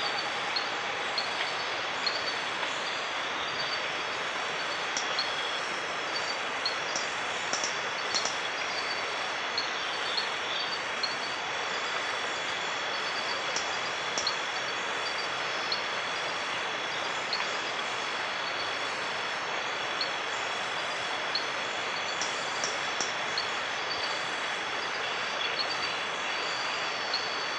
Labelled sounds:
Black-capped Screech Owl (Megascops atricapilla)
- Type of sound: song